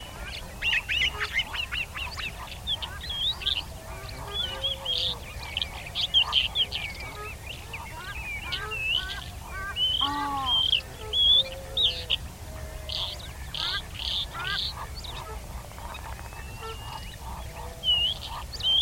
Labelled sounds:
Capped Wheatear (Oenanthe pileata)
- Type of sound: song
- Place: Emthanjeni Local Municipality, Bo-Karoo, Northern Cape, South Africa
- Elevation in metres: 1300
- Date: 2020-10-15 05:30